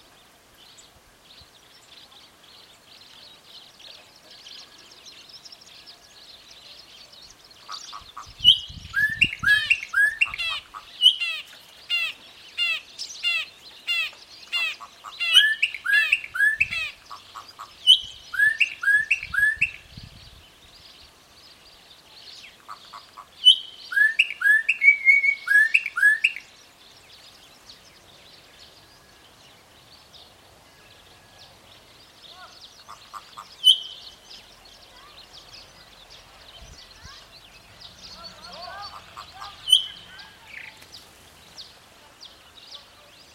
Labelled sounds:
Bokmakierie (Telophorus zeylonus)